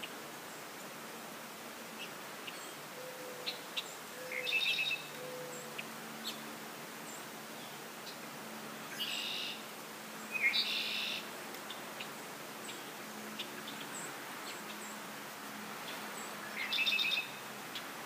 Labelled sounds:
Red-winged Blackbird (Agelaius phoeniceus)